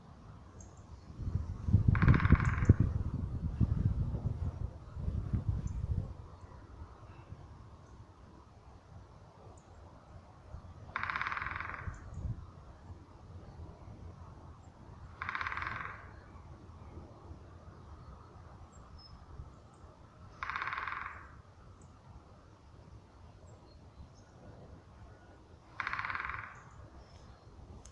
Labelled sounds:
Great Spotted Woodpecker (Dendrocopos major)
- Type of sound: drumming
- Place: Oud Zuilen, Maarssen, Utrecht, Netherlands
- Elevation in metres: 0
- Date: 2016-01-06 14:00